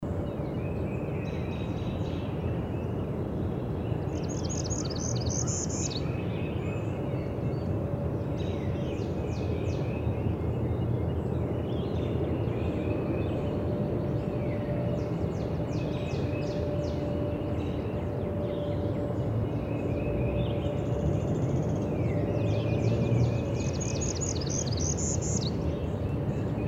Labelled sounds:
Northern Parula (Setophaga americana)
- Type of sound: song
- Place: Oxford, Lafayette County, Mississippi, United States
- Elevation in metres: 160
- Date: 2016-03-28 08:00